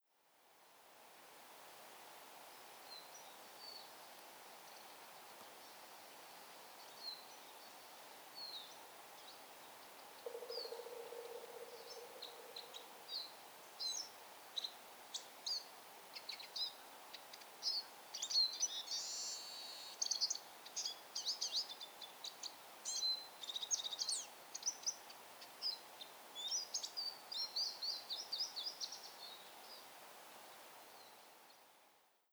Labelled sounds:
Eurasian Siskin (Spinus spinus)
- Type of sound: song
- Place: Väänikvere, Tartu, Tartu maakond, Estonia
- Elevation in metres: 60
- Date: 2020-03-20 08:00